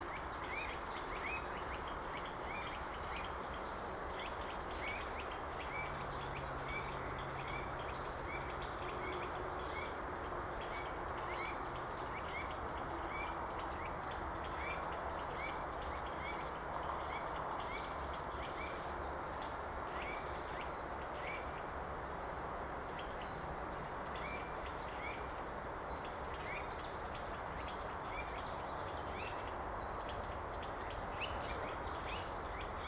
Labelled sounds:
Eurasian Nuthatch (Sitta europaea)
- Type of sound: begging call, call
- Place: Cheboksary, gorod Cheboksary, Chuvashia, Russian Federation
- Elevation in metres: 160
- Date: 2013-08-02 13:00